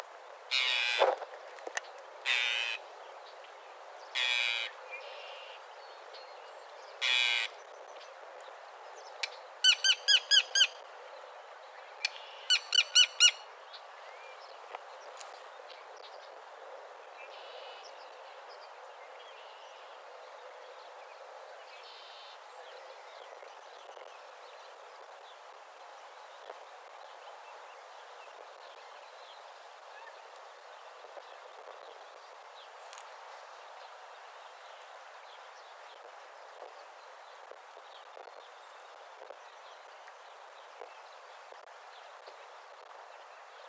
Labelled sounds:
Forster's Tern (Sterna forsteri)
- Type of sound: call
- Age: adult
- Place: Kearny, Bergen County, New Jersey, United States
- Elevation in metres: 0
- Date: 2021-05-31 08:00